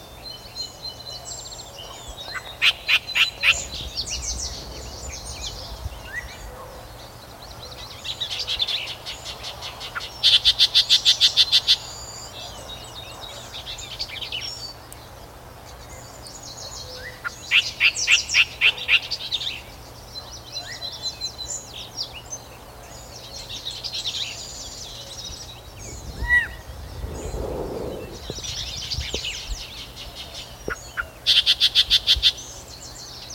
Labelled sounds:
Yellow-breasted Chat (Icteria virens)
- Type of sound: call, song
- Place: Tanque Verde Wash at Wentworth Rd., Tucson, Pima County, Arizona, United States
- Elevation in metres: 800
- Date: 2019-05-24 07:00